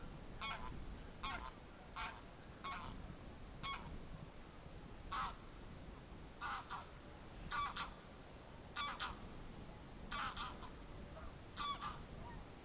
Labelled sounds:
Greylag Goose (Anser anser)
- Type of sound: call, flight call
- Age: adult
- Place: Gmina Osieczna (near Wojnowice), leszczyński, Wielkopolskie, Poland
- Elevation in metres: 70
- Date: 2021-02-28 08:05
- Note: Lake. Pair in flight. Landing. Recorder Zoom H1N